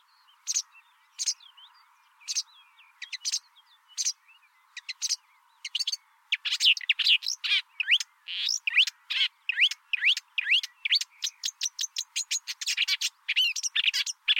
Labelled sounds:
Marsh Warbler (Acrocephalus palustris)
- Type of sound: song